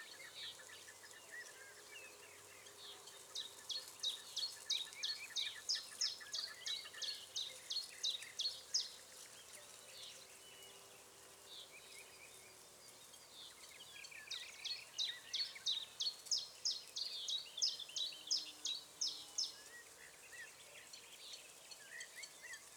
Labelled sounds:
Common Chiffchaff (Phylloscopus collybita)
- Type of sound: song